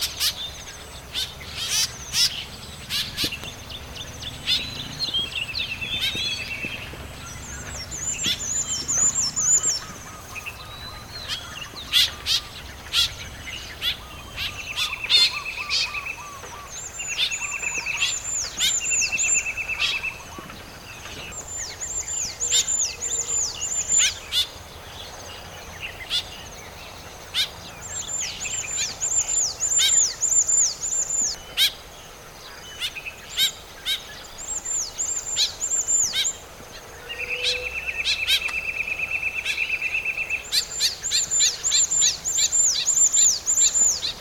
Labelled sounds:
Ashy Woodswallow (Artamus fuscus)
- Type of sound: call
- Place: eBird hotspot Laem Chabang International Country Club, Thailand
- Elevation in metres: 90
- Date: 2020-06-02 11:00
- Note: Recorded with my ZOOM H5 Handy Recorder. High Pass Filter applied with Audacity 5 birds sitting on a wire, in the end we hear the noisy bird taking off